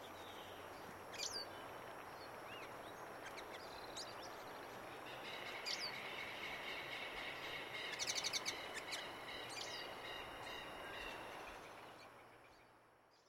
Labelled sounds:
Black-chinned Siskin (Spinus barbatus)
- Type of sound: call
- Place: San Carlos de Bariloche, Bariloche, Río Negro, Argentina
- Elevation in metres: 800
- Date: 2017-11-03 07:00